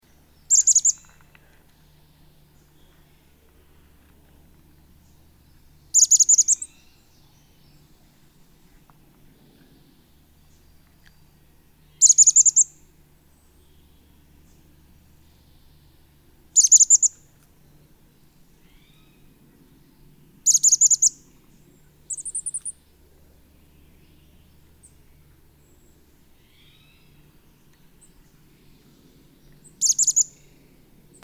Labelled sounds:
Chestnut-backed Chickadee (Poecile rufescens)
- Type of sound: call
- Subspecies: rufescens
- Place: Cougar Mountain Regional Wildland Park, King Co., Washington, United States
- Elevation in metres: 430
- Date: 2011-04-20 08:10
- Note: natural vocalization; calls from one of a pair of birds in the canopy of some tall trees